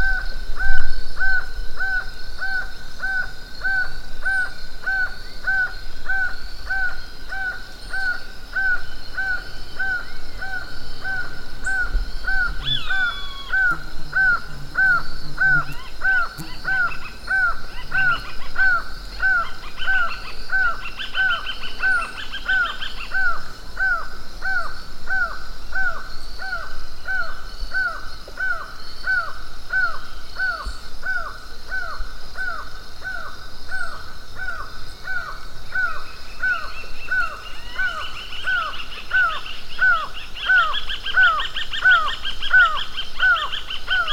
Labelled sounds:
Laughing Falcon (Herpetotheres cachinnans)
- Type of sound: call